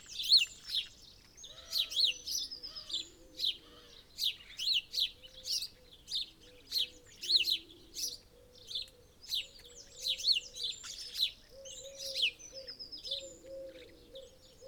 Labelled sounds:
House Sparrow (Passer domesticus)
- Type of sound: call